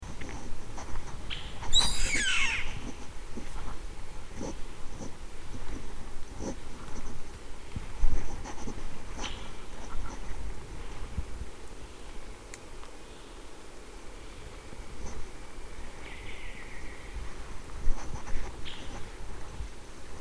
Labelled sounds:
Yellow-headed Caracara (Milvago chimachima)
- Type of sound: call
- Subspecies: chimachima
- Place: Forestal Belga (Cruce Caballero), San Pedro, Misiones, Argentina
- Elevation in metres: 420
- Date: 2019-10-21 15:00
- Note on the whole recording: BLL537-34 "AVES ARGENTINAS/AOP Inventario Fauna"